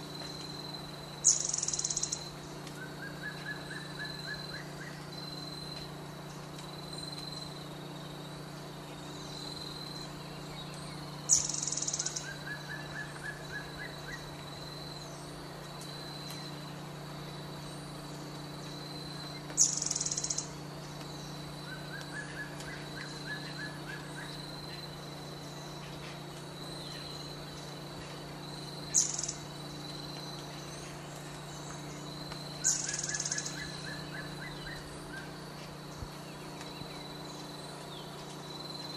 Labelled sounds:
Cinnamon Flycatcher (Pyrrhomyias cinnamomeus)
- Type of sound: song